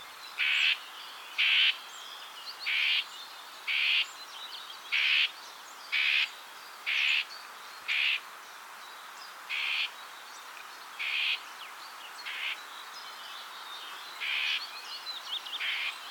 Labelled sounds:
Common Whitethroat (Curruca communis)
- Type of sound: alarm call
- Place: Gmina Radków (near Kudowa-Zdrój), kłodzki, Województwo dolnośląskie, Poland
- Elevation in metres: 800
- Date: 2019-06-27 05:00
- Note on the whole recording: degraded, open area in the spruce forest, dead trees, bushes and small trees